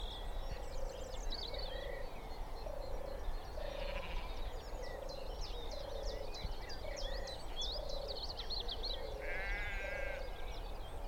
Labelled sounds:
European Turtle Dove (Streptopelia turtur)
- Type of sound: song
- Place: Hythe Roughs (near Hythe), Kent, England, United Kingdom
- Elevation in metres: 30
- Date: 2023-05-09 07:30